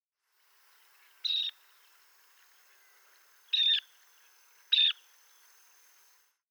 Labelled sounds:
Dunlin (Calidris alpina)
- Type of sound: flight call
- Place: Black Point Wildlife Drive, Merritt Island NWR, Florida, United States
- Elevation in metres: 0
- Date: 2013-12-04 09:11
- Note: one left flock of Ring-billed Gulls